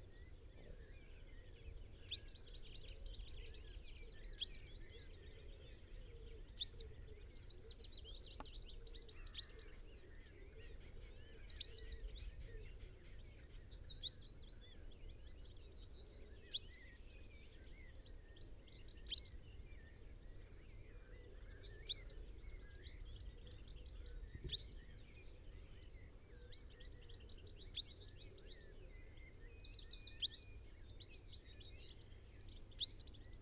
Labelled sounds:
Western Yellow Wagtail (Motacilla flava)